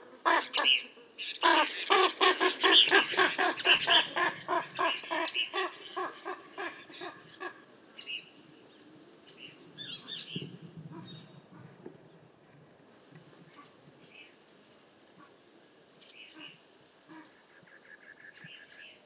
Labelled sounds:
Northern Raven (Corvus corax)